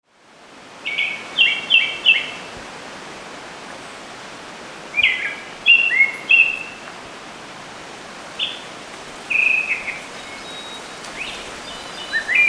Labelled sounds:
Black Thrush (Turdus infuscatus)
- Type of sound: song
- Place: Cusuco National Park, Honduras
- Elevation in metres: 1400
- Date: 2012-07-08 10:00
- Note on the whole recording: slightly wind affected